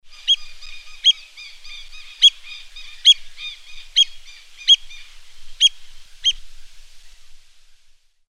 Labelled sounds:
American Oystercatcher (Haematopus palliatus)
- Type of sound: call
- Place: Arroyo Maldonado, Maldonado, Uruguay
- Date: 2005-02-15